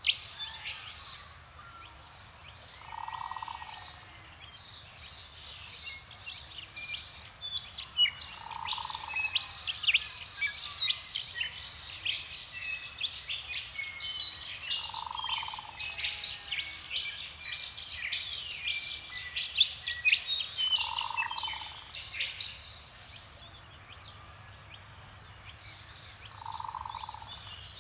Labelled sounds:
Rufous Songlark (Cincloramphus mathewsi)
- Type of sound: song